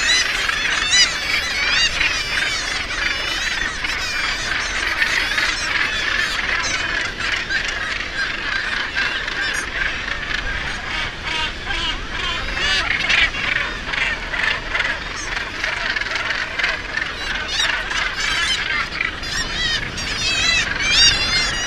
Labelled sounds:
Northern Gannet (Morus bassanus)